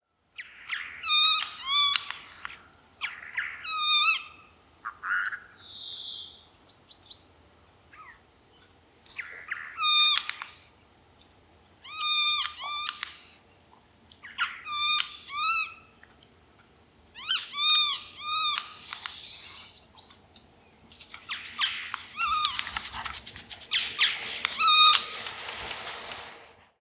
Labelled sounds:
Eurasian Jay (Garrulus glandarius)
- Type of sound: song
- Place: Bådahällan, Umeå Municipality, Västerbotten County, Sweden
- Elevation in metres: 0
- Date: 2023-03-30 08:00